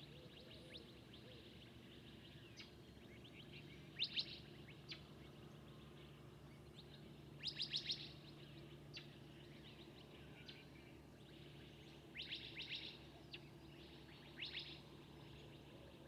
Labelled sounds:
Curve-billed Thrasher (Toxostoma curvirostre)
- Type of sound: call